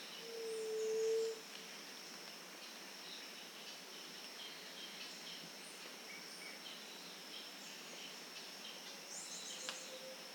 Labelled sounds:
White-tipped Dove (Leptotila verreauxi)
- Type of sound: song